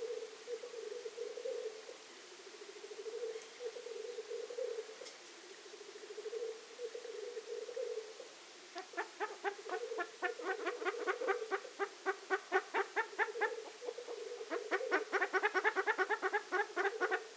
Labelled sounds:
Black Grouse (Lyrurus tetrix)